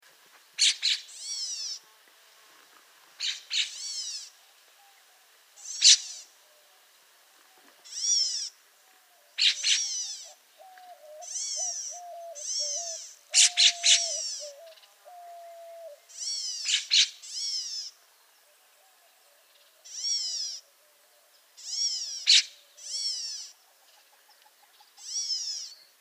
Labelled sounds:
California Scrub Jay (Aphelocoma californica)
- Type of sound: call
- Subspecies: hypoleuca
- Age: adult
- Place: San Zacarias, S of San Ignacio, Baja California Sur, Mexico
- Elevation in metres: 110
- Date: 2021-04-24 10:34
- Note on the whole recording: calling from 6 m up on a cardon stalk, seemingly a single bird; f.k.a. A. c. cactophila; interval altered at 1:23, 1:33, 1:43